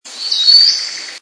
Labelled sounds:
Forest Elaenia (Myiopagis gaimardii)
- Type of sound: song
- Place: Mata da Xanguá, Usina Trapiche, Rio Formoso, Pernambuco, Brazil
- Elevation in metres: 30
- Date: 2006-02-17 08:30
- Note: canopy of forest